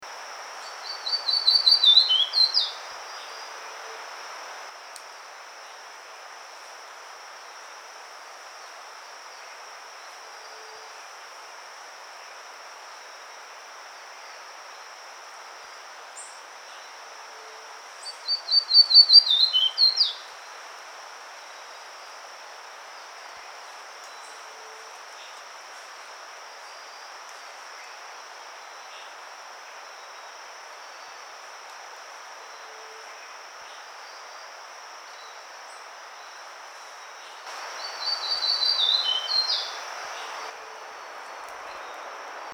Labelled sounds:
Fan-tailed Warbler (Basileuterus lachrymosus)
- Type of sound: song
- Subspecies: lachrymosus
- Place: Near La Concordia, Chiapas (area 2), Mexico
- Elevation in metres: 750
- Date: 2015-03-17 09:37